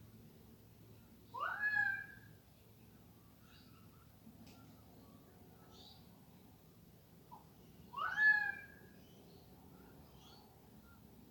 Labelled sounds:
Pied Currawong (Strepera graculina)
- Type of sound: call
- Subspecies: graculina
- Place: Aspley, Brisbane City, Queensland, Australia
- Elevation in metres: 30
- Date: 2019-10-04 04:59